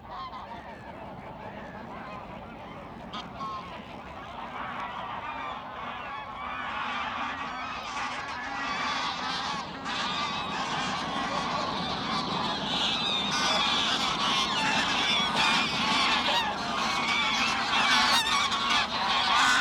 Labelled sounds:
Greylag Goose (Anser anser)